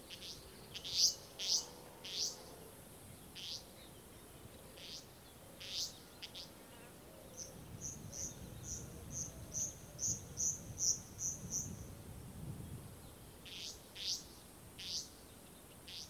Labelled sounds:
Cyprus Wheatear (Oenanthe cypriaca)